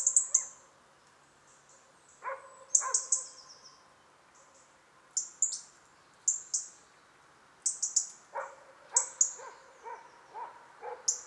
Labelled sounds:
European Robin (Erithacus rubecula)
- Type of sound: call